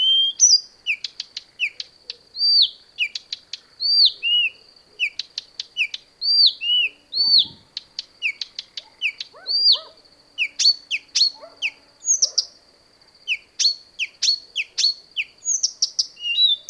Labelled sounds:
Blyth's Reed Warbler (Acrocephalus dumetorum)
- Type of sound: song